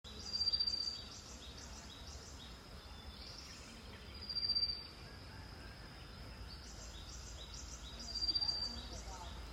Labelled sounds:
Rufous-faced Warbler (Abroscopus albogularis)
- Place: Shangrao Shi, Jiangxi Sheng, China
- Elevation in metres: 70
- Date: 2021-04-22 09:00